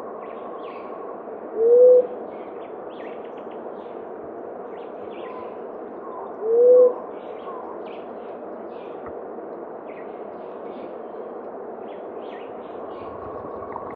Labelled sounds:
Blue-headed Quail-Dove (Starnoenas cyanocephala)
- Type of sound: song